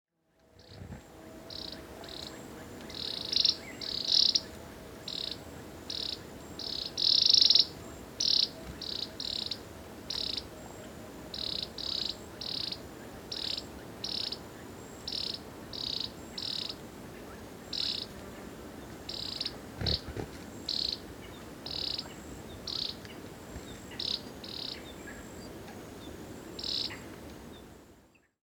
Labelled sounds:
Long-billed Crombec (Sylvietta rufescens)
- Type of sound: call
- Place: Makhado Local Municipality (near Louis Trichardt), Vhembe District Municipality, Limpopo, South Africa
- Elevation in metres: 1100
- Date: 2023-09-11 17:30